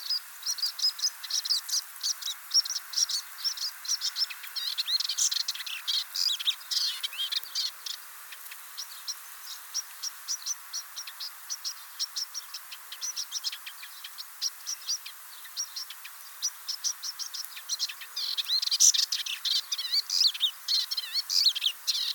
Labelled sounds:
Melodious Warbler (Hippolais polyglotta)